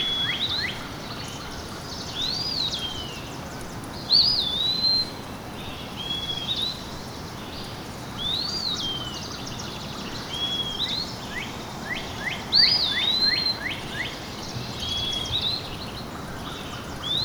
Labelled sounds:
Eastern Wood Pewee (Contopus virens)
- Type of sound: song